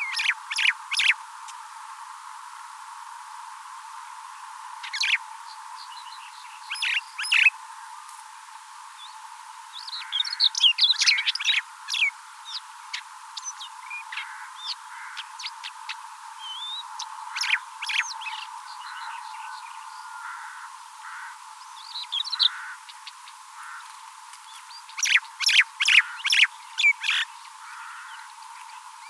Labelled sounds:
Common Myna (Acridotheres tristis)
- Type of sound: song